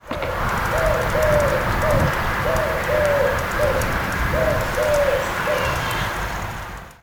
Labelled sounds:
Eurasian Collared Dove (Streptopelia decaocto)
- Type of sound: song
- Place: Söder Gävle, Gävle Municipality, Gävleborgs län, Sweden
- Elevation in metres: 10
- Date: 2022-07-08 09:30